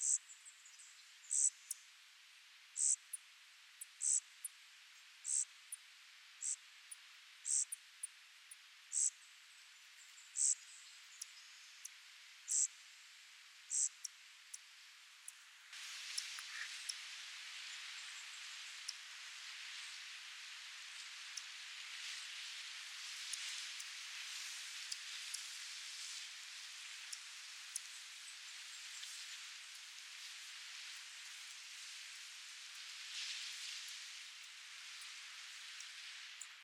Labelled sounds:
Savannah Sparrow (Passerculus sandwichensis)
- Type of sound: call